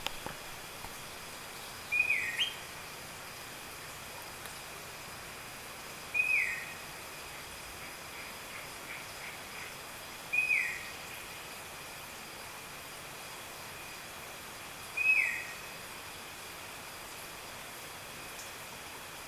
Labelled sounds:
Spotted Wood Kingfisher (Actenoides lindsayi)
- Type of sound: call
- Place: Sibaliw Research Station Panay, Philippines
- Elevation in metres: 800
- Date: 2017-03-14 05:00